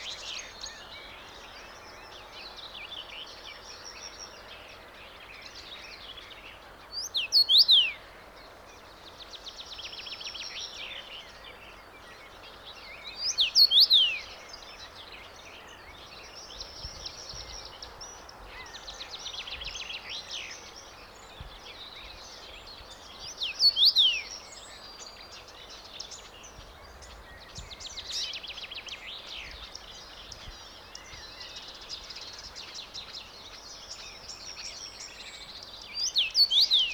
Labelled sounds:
Common Rosefinch (Carpodacus erythrinus)
- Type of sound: song